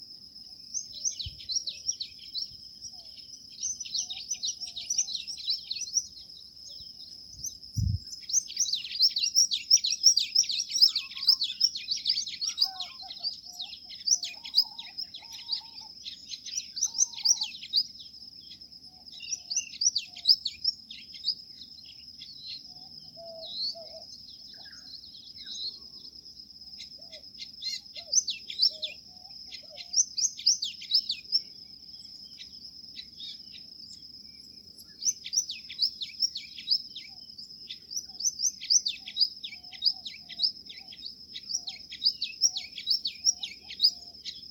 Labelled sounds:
Rufous-banded Honeyeater (Conopophila albogularis)
- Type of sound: song
- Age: adult
- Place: Leanyer, City of Darwin, Northern Territory, Australia
- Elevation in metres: 10
- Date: 2021-11-13 07:05